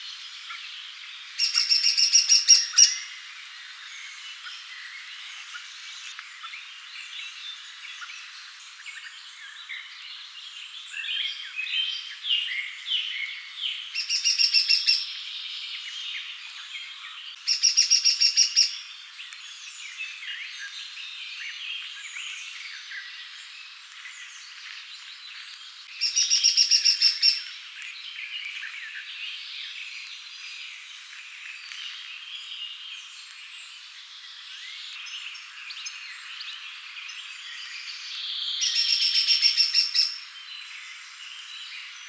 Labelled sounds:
Lesser Spotted Woodpecker (Dryobates minor)
- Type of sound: call, song
- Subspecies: hortorum
- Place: Bogenseekette, Lietzengrabenniederung, Berlin, Germany
- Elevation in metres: 50
- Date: 2014-05-29 08:47
- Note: song/call, recording put together from 5 separate recordings of the same individual, gaps between strophes shortened